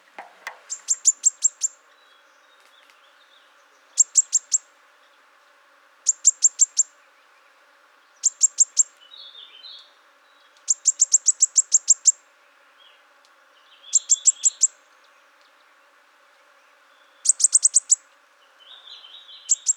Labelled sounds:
Mrs. Gould's Sunbird (Aethopyga gouldiae)
- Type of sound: call
- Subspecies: dabryii
- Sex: male
- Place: Hu Ping Shan NNR, Hunan province, China
- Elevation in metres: 1860
- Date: 2017-05-25 09:00
- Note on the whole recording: Evergreen broadleaf closed-canopy shrubland / young woodland. Normalised, 12dB HP 1kHz